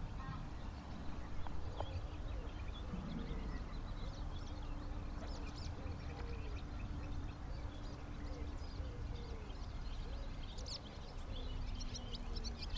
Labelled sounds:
Barn Swallow (Hirundo rustica)